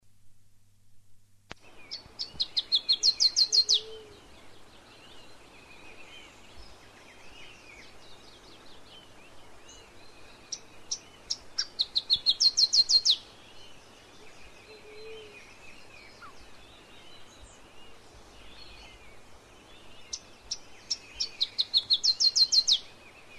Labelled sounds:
Black-crested Warbler (Myiothlypis nigrocristata)
- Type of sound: call
- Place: Gocta, near Chachapoyas, Amazonas, Peru
- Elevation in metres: 1600
- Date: 2006-05-27 09:00